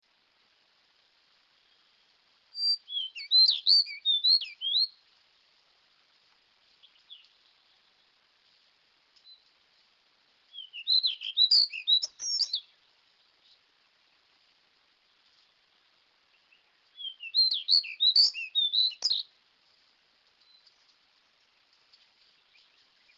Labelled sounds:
White-bellied Blue Robin (Sholicola albiventris)
- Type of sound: song
- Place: Rajamalai, India
- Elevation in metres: 1800
- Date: 2008-02-12 17:30
- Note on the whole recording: The bird was sitting under a small bush in the Shola and it was continuously singing with out a gap